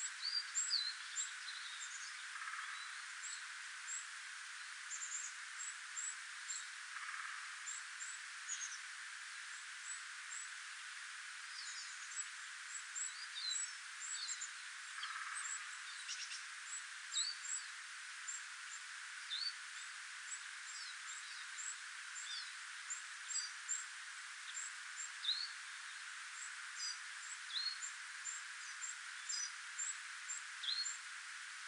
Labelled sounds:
Eurasian Siskin (Spinus spinus)